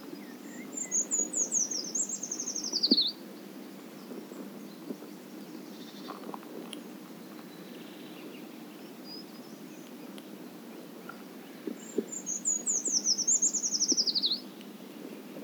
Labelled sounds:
Eurasian Treecreeper (Certhia familiaris)
- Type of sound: song
- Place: Brandenburg (near Schwedt/Oder), Gryfino County, Brandenburg, Germany
- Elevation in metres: 10
- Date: 2017-04-01 09:26